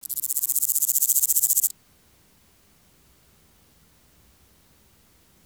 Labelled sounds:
Lesser Mottled Grasshopper (Stenobothrus stigmaticus)
- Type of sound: calling song
- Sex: male
- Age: adult
- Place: N.P.Veluwezoom, Beekhuizerhei, Netherlands
- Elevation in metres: 85
- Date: 1992-09-09
- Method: studio recording